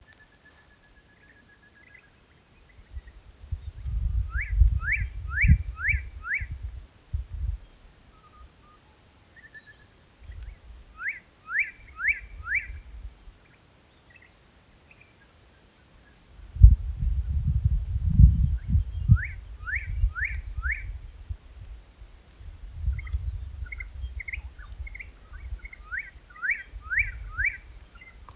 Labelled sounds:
Red-lored Whistler (Pachycephala rufogularis)
- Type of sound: song
- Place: Murray-Sunset, Mildura Rural City, Victoria, Australia
- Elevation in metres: 40
- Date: 2023-07-28 09:30